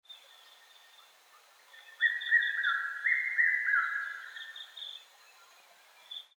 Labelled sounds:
Red-chested Cuckoo (Cuculus solitarius)
- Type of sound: song
- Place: Kanyanchu, Kibale Forest, Uganda
- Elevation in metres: 1400
- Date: 2015-03-05 07:03